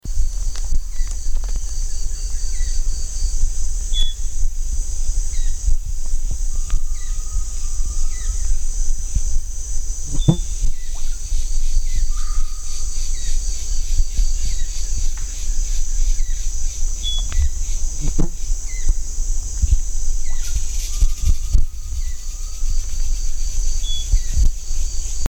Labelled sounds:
Fiery-capped Manakin (Machaeropterus pyrocephalus)
- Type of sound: call
- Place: Amazonia Lodge, Alto Madre de Dios, Peru
- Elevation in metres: 500
- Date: 2003-09-02 16:00
- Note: The high 'tink' is the Manakin